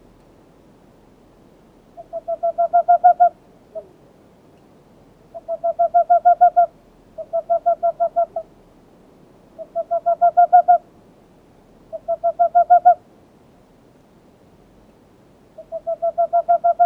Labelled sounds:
Boreal Owl (Aegolius funereus)
- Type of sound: song